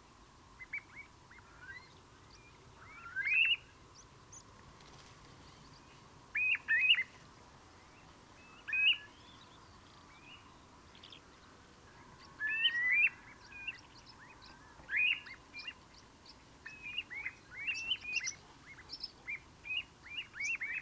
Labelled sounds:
Common Ringed Plover (Charadrius hiaticula)
- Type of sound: call